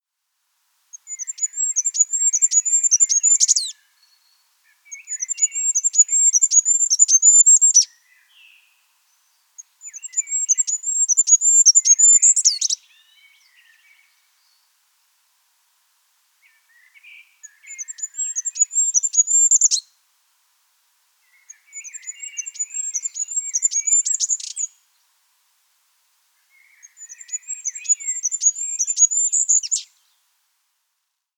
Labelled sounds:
Goldcrest (Regulus regulus)
- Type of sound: song
- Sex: male
- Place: Staupshaugen, Levanger, Nord-Trøndelag, Norway
- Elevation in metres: 20
- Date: 2016-03-30 17:30